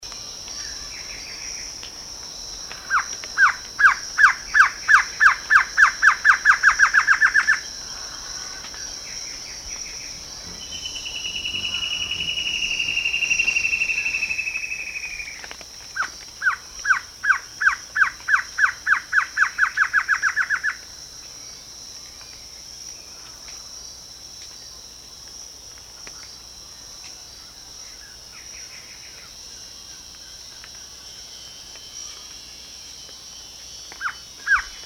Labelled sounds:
Glossy Antshrike (Sakesphorus luctuosus)
- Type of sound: song
- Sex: male
- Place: Cristalino Jungle Lodge, MT, Brazil
- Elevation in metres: 260
- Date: 2000-09-16 06:20
- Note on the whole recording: Riverine vegetation in front of lodge - same as natural song but at shorter intervals